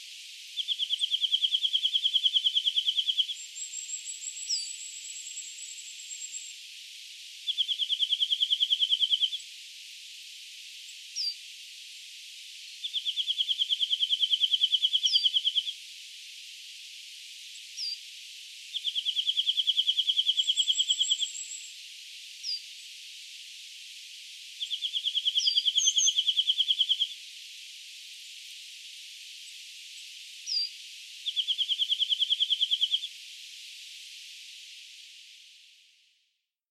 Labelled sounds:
Corsican Nuthatch (Sitta whiteheadi)
- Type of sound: song
- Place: Venaco, Haute-Corse, Corse, France
- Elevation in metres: 1700
- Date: 2015-05-07 16:00